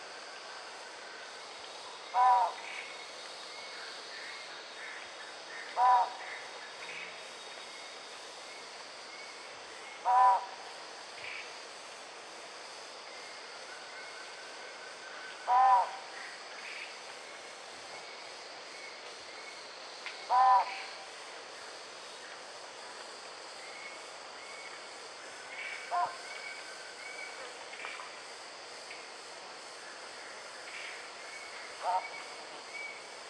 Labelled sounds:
Broad-billed Motmot (Electron platyrhynchum)